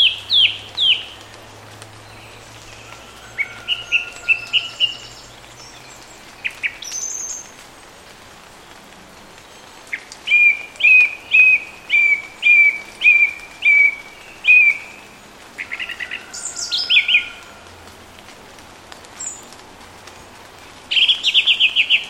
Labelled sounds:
Song Thrush (Turdus philomelos)
- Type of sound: song